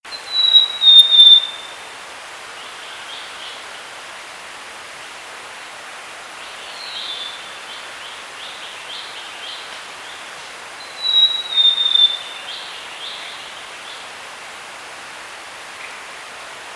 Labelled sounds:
Swynnerton's Robin (Swynnertonia swynnertoni)
- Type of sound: song
- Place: Ndundulu, Udzungwa Mts, Iringa Region, Tanzania
- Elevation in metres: 1520
- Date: 1991-07-29 06:50
- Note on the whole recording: One of Africa's most rare birds and pretty hard to see in the field - though voice is pretty easy to pick out from the underground but extreme local. Same individual as previous recording Also a tinkerbird is heard